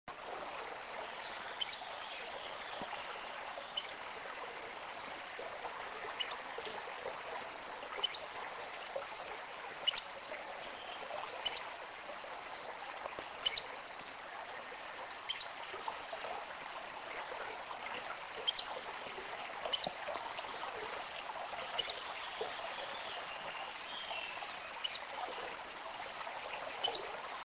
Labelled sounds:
Black-necked Aracari (Pteroglossus aracari)
- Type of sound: Call
- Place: São Bento do Tocantins, Tocantins State, Brazil
- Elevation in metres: 230
- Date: 2007-02-20